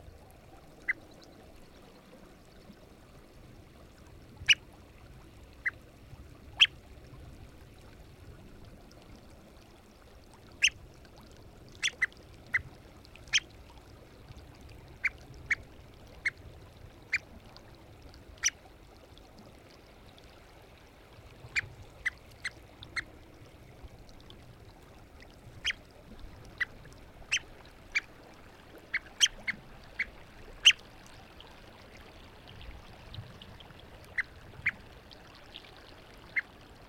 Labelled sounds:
Diademed Sandpiper-Plover (Phegornis mitchellii)
- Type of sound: call